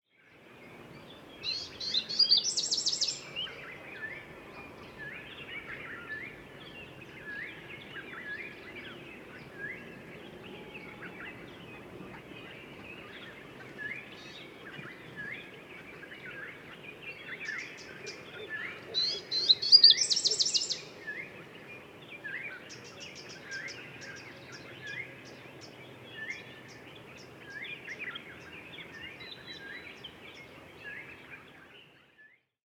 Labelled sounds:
White-bellied Sunbird (Cinnyris talatala)
- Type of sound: call, song
- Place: Mogalakwena (near Melk River), Waterberg District Municipality, Limpopo, South Africa
- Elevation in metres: 1200
- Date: 2023-09-11 07:00